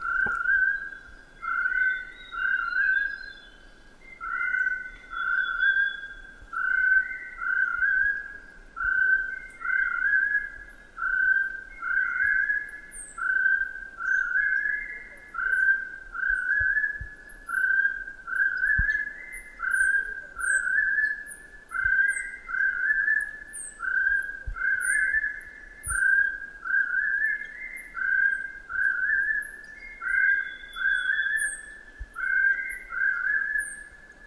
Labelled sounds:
Chestnut-breasted Partridge (Arborophila mandellii)
- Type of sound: song
- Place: Yongkola, Bhutan
- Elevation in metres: 1900
- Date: 2014-04-13 18:00